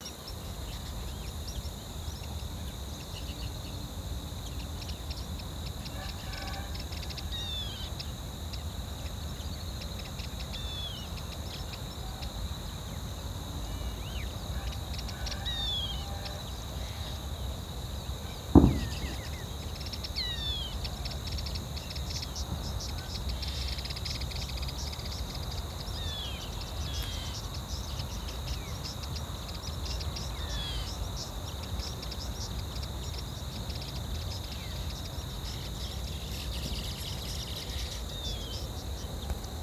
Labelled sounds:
Yellow-eyed Babbler (Chrysomma sinense)
- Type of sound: call
- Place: Pisegaon, Durg, Chhattisgarh, India
- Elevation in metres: 280
- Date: 2016-11-23 08:00